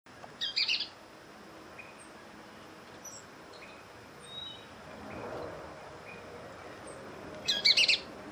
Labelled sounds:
Mouse-colored Tyrannulet (Phaeomyias murina)
- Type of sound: song
- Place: Reserva do Setor Sítio de Recreio Caraíbas-Goiânia, Goiás, Brazil
- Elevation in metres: 750
- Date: 2017-09-30 10:09